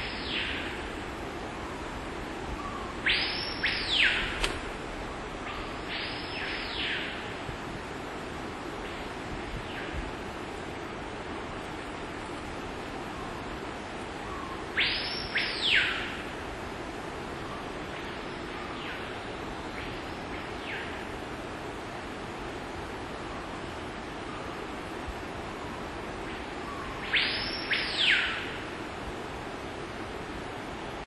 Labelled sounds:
Screaming Piha (Lipaugus vociferans)
- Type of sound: song